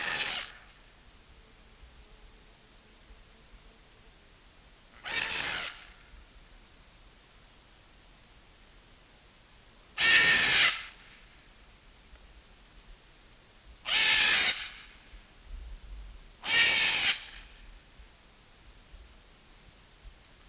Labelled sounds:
Red-and-green Macaw (Ara chloropterus)
- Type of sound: call